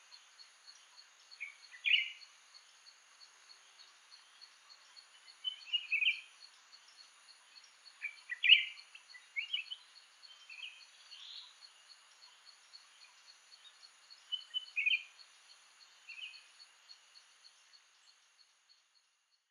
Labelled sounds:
Black-crested Bulbul (Rubigula flaviventris)
- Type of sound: song